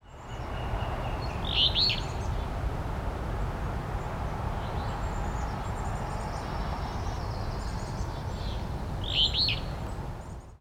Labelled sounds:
Alder Flycatcher (Empidonax alnorum)
- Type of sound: call
- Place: Northwood Park (near Anchorage), Anchorage Municipality, Alaska, United States
- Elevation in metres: 20
- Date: 2023-06-08 07:00